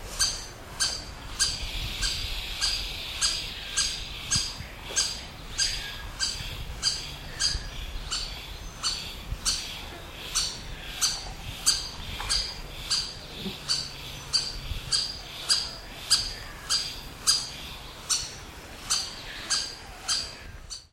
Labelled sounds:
Paradise Jacamar (Galbula dea)
- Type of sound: song
- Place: Rio Grande forest reserve, Bolívar, Venezuela
- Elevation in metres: 160
- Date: 2015-02-08 10:00